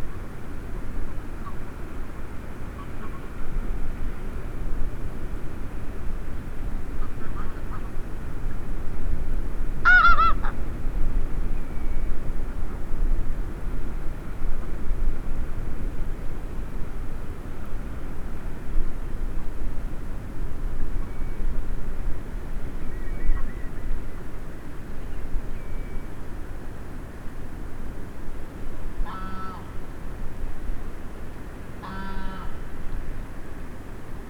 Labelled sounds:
Greylag Goose (Anser anser)